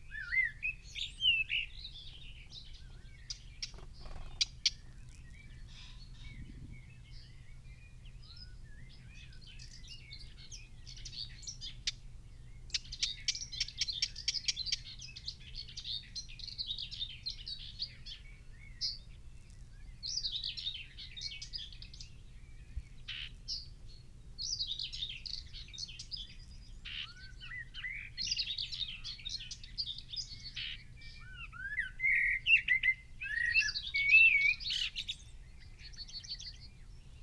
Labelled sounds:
Common Blackbird (Turdus merula)